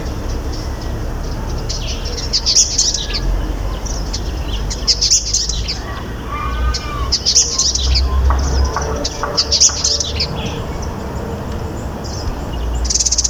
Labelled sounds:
Village Indigobird (Vidua chalybeata)
- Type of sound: call, song
- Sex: male
- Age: adult
- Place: University Campus, Maiduguri, Borno, Nigeria
- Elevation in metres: 340
- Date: 2020-09-16 08:30
- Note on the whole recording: Sitting alone on an overhead electric power high cable. Overcast weather conditions. noisy residential area with moderate cover of large trees